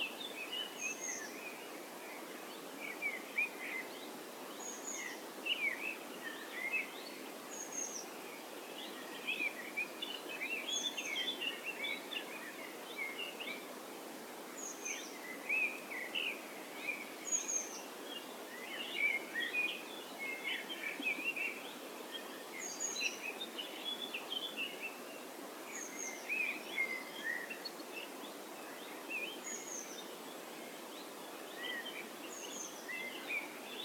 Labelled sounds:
Eurasian Blue Tit (Cyanistes caeruleus)